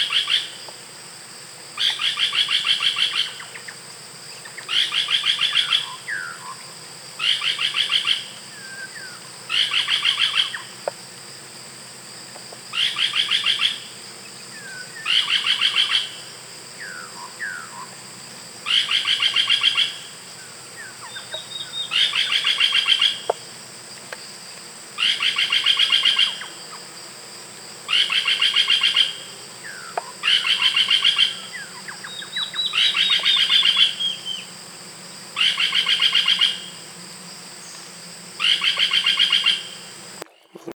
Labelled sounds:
Para Foliage-gleaner (Automolus paraensis)
- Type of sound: canto